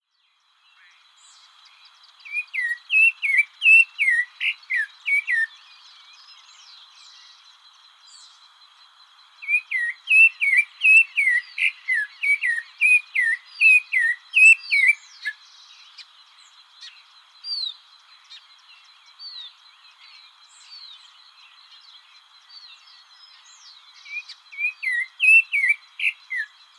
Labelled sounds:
Rufous-bellied Thrush (Turdus rufiventris)
- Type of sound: song
- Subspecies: rufiventris
- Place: Campana, Campana, Buenos Aires, Argentina
- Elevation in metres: 0
- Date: 2017-11-10 09:00